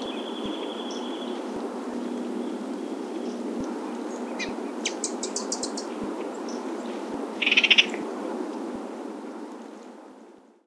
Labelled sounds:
Streak-backed Oriole (Icterus pustulatus)
- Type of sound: call
- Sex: male
- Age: adult
- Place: Los Osos, Montana de Oro Campground, San Luis Obispo County, California, United States
- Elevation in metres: 20
- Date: 2020-11-11 8:23
- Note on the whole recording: Noisy chatter at 0:02.0 , and 1:17.0 . Taken from XC629164 . (Sennheiser ME62 omni mic, 24 inch Roché parabola, Marantz PMD 661)